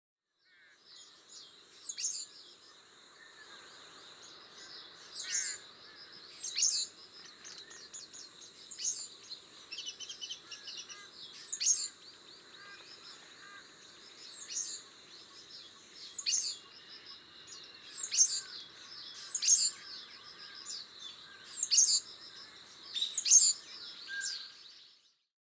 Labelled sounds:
Japanese Tit (Parus minor)
- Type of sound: call
- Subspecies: nigriloris
- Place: Banna Park, Ishigaki-jima, Japan
- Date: 2015-05-27 6:30